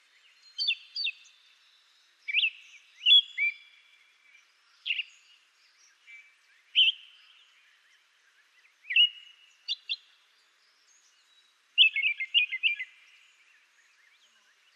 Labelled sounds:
Black Thrush (Turdus infuscatus)
- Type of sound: song